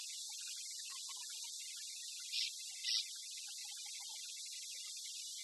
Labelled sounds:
Corn Crake (Crex crex)
- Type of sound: nocturnal flight call
- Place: Bremerhaven, Bremen, Germany
- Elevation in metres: 10
- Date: 2021-07-19 00:10